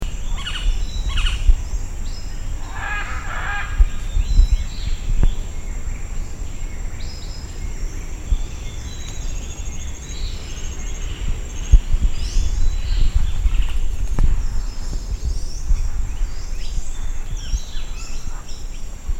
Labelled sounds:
Yellow-tufted Woodpecker (Melanerpes cruentatus)
- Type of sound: song
- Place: Palmas, Tocantins, Brazil
- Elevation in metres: 500
- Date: 2009-12-16 10:30